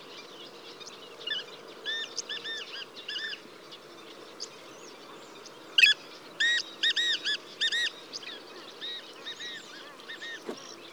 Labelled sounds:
Black Francolin (Francolinus francolinus)
- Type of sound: song